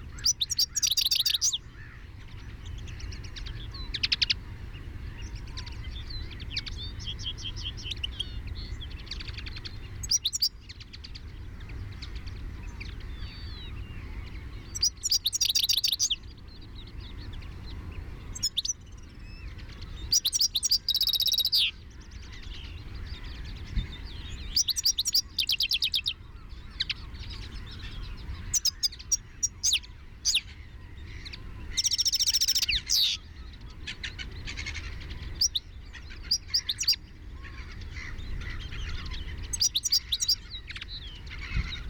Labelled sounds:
Common Linnet (Linaria cannabina)